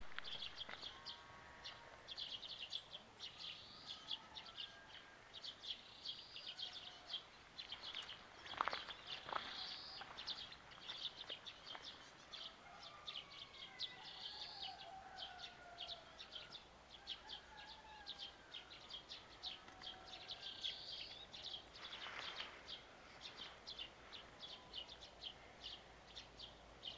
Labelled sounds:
Eurasian Tree Sparrow (Passer montanus)
- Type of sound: call
- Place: Gornomariyskiy rayon, Mari El Republic, Russian Federation
- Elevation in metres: 100
- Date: 2013-07-24 05:30